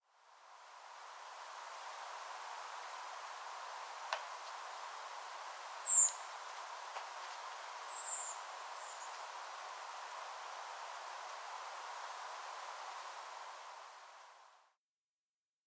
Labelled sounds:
Redwing (Turdus iliacus)
- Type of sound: nocturnal flight call
- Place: Robertsfors Ö, Robertsfors Municipality, Västerbottens län, Sweden
- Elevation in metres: 0
- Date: 2020-09-28 00:30